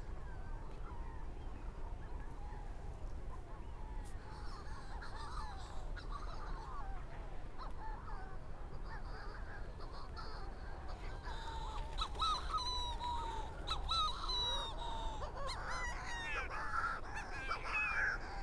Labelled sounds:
Manx Shearwater (Puffinus puffinus)
- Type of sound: call